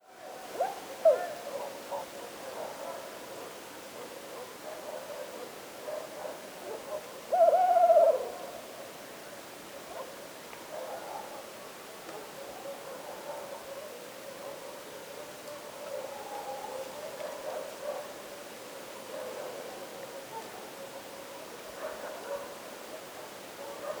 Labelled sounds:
Maghreb Owl (Strix mauritanica)
- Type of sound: song
- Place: Centre de Camping, Ain Soltane, Ghardimaou, Gouvernorat de Jendouba, Tunisia
- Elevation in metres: 750
- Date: 2016-02-22 21:20